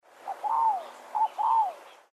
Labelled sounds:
Inca Dove (Columbina inca)
- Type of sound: song
- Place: Inter. del Bosque, Nicaragua
- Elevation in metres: 500
- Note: throaty hoots